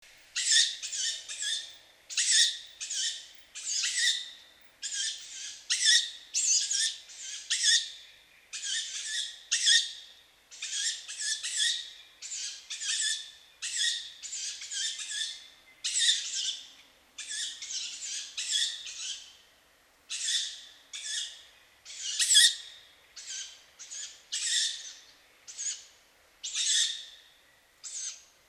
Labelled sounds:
Tawny Owl (Strix aluco)
- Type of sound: begging call
- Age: juvenile
- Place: Hagby ekopark, Täby, Stockholms län, Sweden
- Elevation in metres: 10
- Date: 2015-06-06 00:00
- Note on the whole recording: SNR 53dB(ISO/ITU). Obs på Artportalen